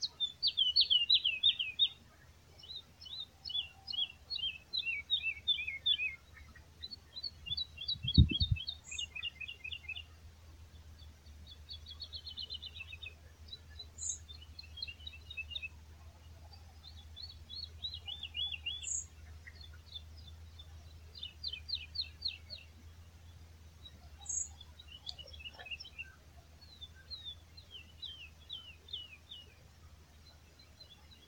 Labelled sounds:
Woodlark (Lullula arborea)
- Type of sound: song